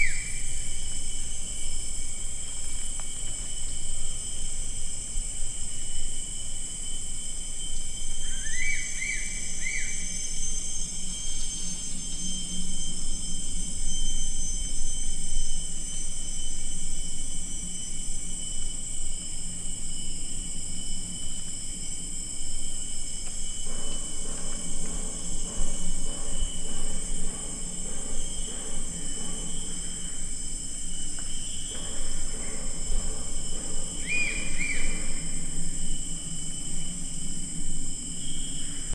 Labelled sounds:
Crested Serpent Eagle (Spilornis cheela)
- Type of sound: flight call